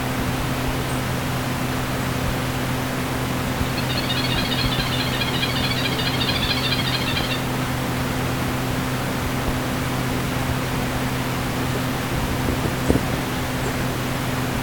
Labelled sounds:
Scarlet-bellied Mountain Tanager (Anisognathus igniventris)
- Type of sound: call, song
- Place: Reserva Pasachoa, Pichincha, Ecuador
- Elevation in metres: 3250
- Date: 1991-02-17